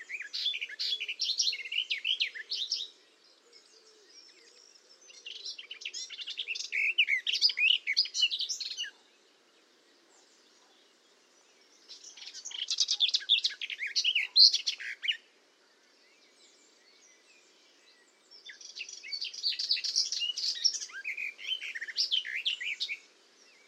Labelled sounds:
Garden Warbler (Sylvia borin)
- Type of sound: song